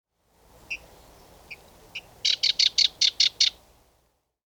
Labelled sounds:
Sardinian Warbler (Curruca melanocephala)
- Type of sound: call
- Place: Cordes-sur-Ciel, Tarn, Occitanie, France
- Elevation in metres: 200
- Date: 2023-01-14 14:20